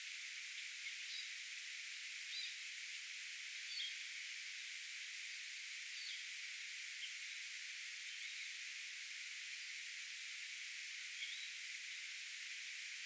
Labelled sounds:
Eurasian Siskin (Spinus spinus)
- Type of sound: call